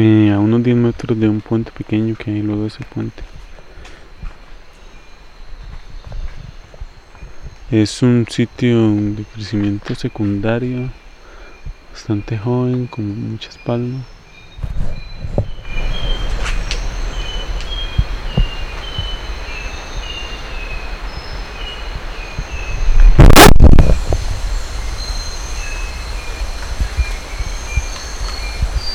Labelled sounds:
Northern Nightingale-Wren (Microcerculus philomela)